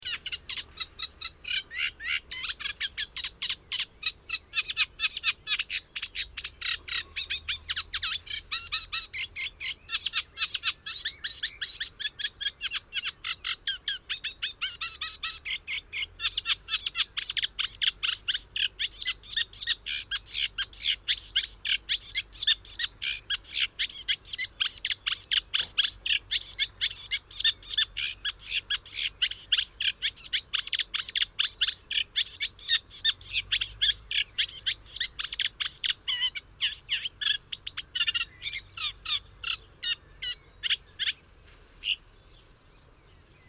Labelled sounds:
Eurasian Reed Warbler (Acrocephalus scirpaceus)
- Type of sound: song
- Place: Gussago, Province of Brescia, Lombardy, Italy
- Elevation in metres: 130
- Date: 2013-06-09 09:45